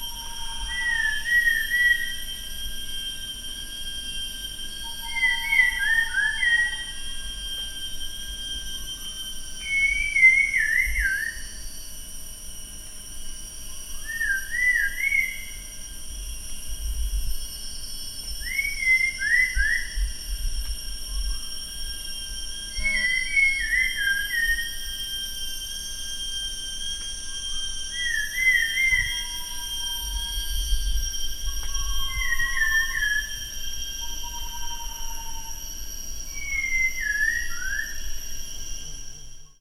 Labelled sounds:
Rufous-tailed Shama (Copsychus pyrropygus)
- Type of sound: song